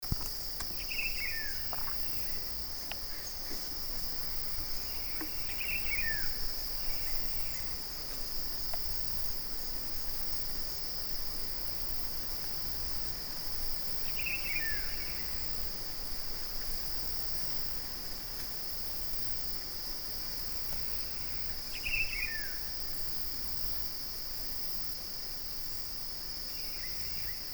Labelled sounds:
Northern Golden Bulbul (Hypsipetes longirostris)
- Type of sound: call
- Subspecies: harterti
- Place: Kokolomboi, Peleng - site 2 above village, Indonesia
- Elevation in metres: 800
- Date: 2011-06-28 11:20
- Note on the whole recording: Different birds to XC95775-6. [altitude approximate]